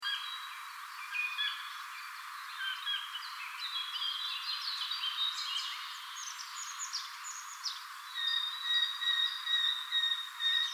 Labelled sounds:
Song Thrush (Turdus philomelos)
- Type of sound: aberrant, song
- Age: adult
- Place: Naturpark Stromberg-Heuchelberg, Baden-Württemberg, Germany
- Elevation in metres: 260
- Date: 2012-04-16
- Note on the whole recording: Perched in canopy. Deciduous forest. Late morning. Terribly edited back in 2012, but interesting document. Cut 2 of 4. Aberrant songs in Naturpark Stromberg / Heuchelberg